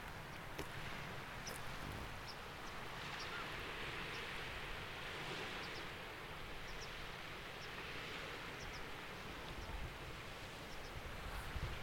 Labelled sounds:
Grey Wagtail (Motacilla cinerea)
- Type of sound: call, flight call
- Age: adult
- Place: Kinloch, Isle of Rum, Scotland, United Kingdom
- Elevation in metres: 10
- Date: 2021-03-27 08:55
- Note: Calls. 2 birds not clear if both called